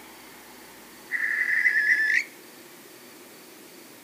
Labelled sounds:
Western Barn Owl (Tyto alba)
- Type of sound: call
- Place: Tramelo (X), Aljezur, Faro, Portugal
- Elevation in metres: 100
- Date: 2020-10-10 01:00
- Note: Sound-trapped. High-pass 1000hz Noise-reduction -5db Normalized -10db